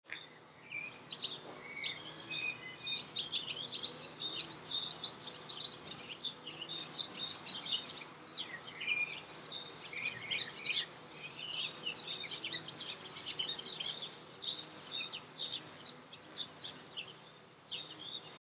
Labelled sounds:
Barn Swallow (Hirundo rustica)
- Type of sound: song
- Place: Golino, Locarno, Ticino, Switzerland
- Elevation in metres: 260
- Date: 2017-06-16 09:00